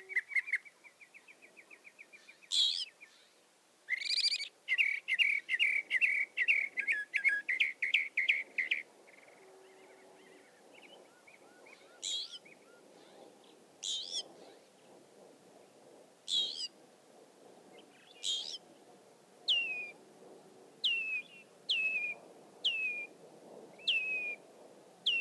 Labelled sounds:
Northern Mockingbird (Mimus polyglottos)
- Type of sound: song